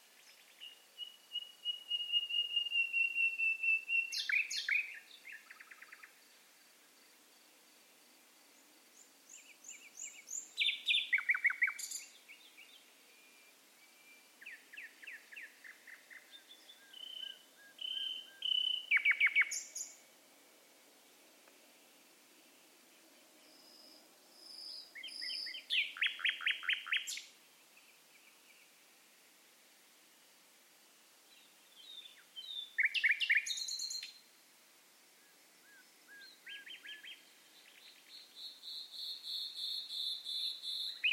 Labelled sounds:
Common Nightingale (Luscinia megarhynchos)
- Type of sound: song